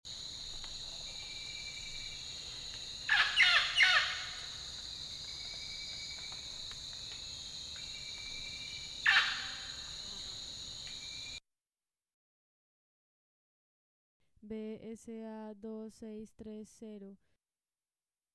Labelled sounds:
Southern Mealy Amazon (Amazona farinosa)
- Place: PNN Chiribiquete, río Mesay Puerto abeja, Colombia
- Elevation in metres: 350
- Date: 1999-01-06